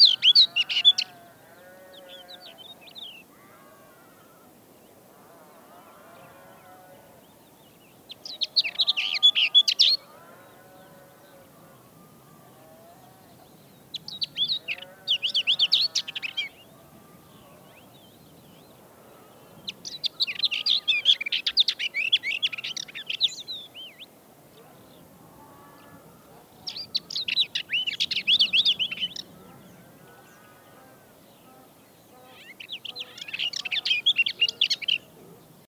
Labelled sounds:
Lesser Whitethroat (Curruca curruca)
- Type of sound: song